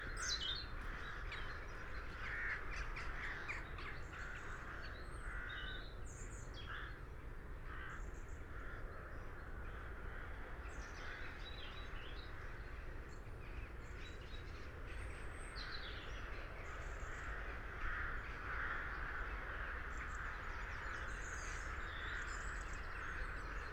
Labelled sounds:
Rook (Corvus frugilegus)
- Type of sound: call, flight call
- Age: adult
- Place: Ryedale District (near Helperthorpe), North Yorkshire, England, United Kingdom
- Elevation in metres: 80
- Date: 2020-01-15 08:26
- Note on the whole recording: Rook call ... parabolic ... not filtered ... background noise